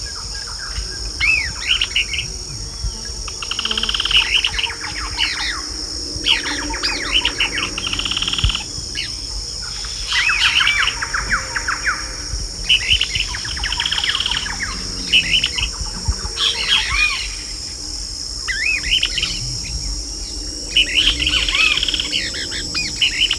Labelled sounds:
Large Elaenia (Elaenia spectabilis)
- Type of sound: song